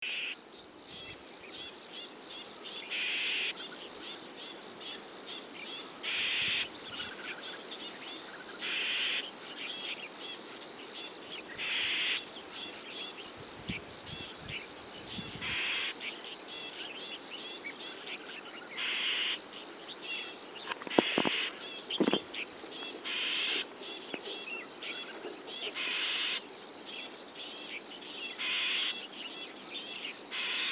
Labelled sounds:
Chinese Grassbird (Graminicola striatus)
- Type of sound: alarm call
- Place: Yangjiang, Guangdong Province, China
- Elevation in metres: 360
- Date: 2021-09-13 08:30